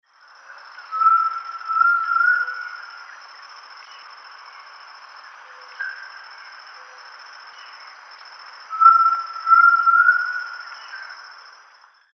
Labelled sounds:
Undulated Tinamou (Crypturellus undulatus)
- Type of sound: song
- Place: RP Arroyo Blanco, Las Ninas, Amambay, Paraguay
- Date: 2000-10-26